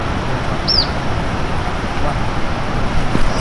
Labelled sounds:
Coopmans's Elaenia (Elaenia brachyptera)
- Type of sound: call
- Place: Mindo (near San Carlos), Cantón San Miguel de Los Bancos, Pichincha, Ecuador
- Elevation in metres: 1300
- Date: 2023-10-25 15:21